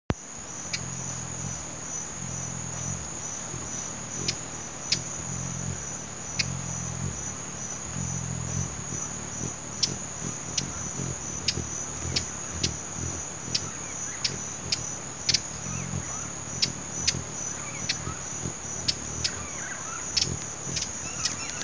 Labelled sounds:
Canivet's Emerald (Cynanthus canivetii)
- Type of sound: flight call
- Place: El Bight, Guanaja, Bay Islands, Honduras
- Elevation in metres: 30
- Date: 2016-11-25 16:30